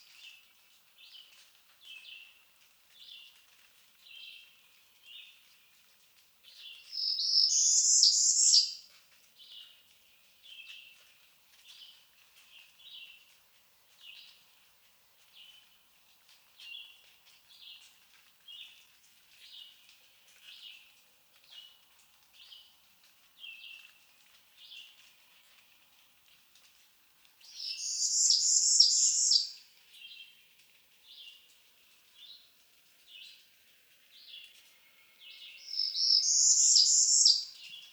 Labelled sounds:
Northern Parula (Setophaga americana)
- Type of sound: song